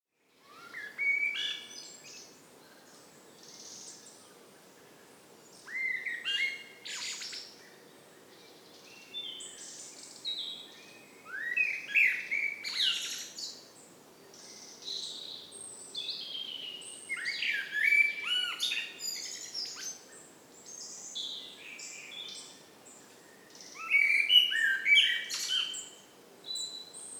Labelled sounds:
Common Blackbird (Turdus merula)
- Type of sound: song
- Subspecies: aterrimus
- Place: Chamestan Jungle, Chammaz Kola, Nur, Mazandaran Province, Iran
- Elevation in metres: 0
- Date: 2022-05-21 16:15